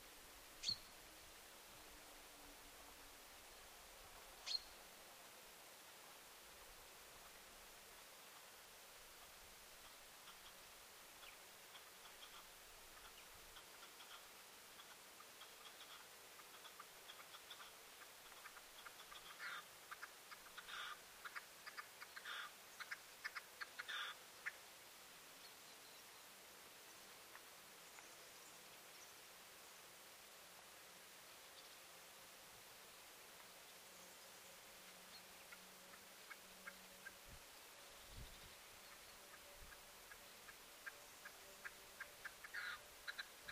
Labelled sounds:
Red-legged Partridge (Alectoris rufa)
- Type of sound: song